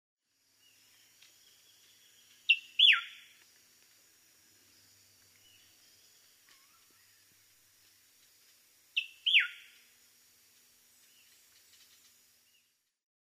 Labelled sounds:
Buff-breasted Wren (Cantorchilus leucotis)